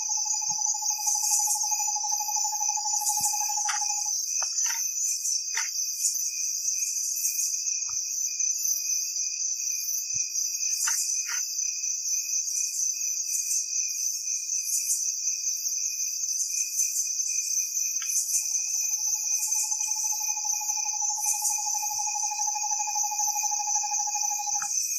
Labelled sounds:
Black-capped Screech Owl (Megascops atricapilla)
- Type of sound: song